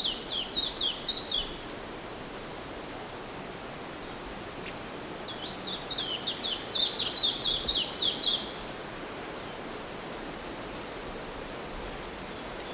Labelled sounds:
Southern Yellow White-eye (Zosterops anderssoni)
- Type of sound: song